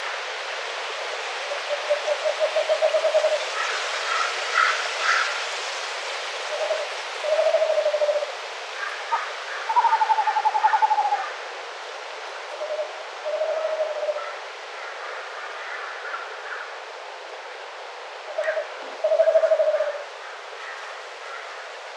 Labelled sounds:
Western Screech Owl (Megascops kennicottii)
- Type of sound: call
- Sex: female, male
- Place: Marymoor Park, King County, Washington, United States
- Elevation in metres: 10
- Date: 2016-07-30 05:00
- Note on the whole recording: Always nice to hear these birds in Washington State where their numbers are dwindling due to predation by Barred Owls. While the occasional Barred Owl passes through this location as of this recording there are no known residents. Recorded in a mixed alder poplar forest right at dawn with the birds responding to playback. The recording was filtered to remove wind noise and amplified